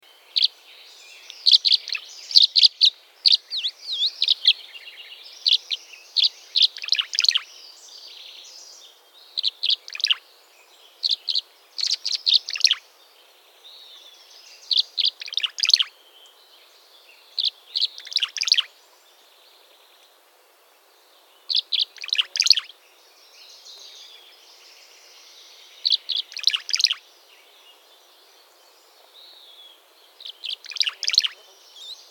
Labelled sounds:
Tree Swallow (Tachycineta bicolor)
- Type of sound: call
- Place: California Park, Routt Co., Colorado, United States
- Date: 2007-06-23 10:05
- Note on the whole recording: calls from perched bird over nest-hole in an aspen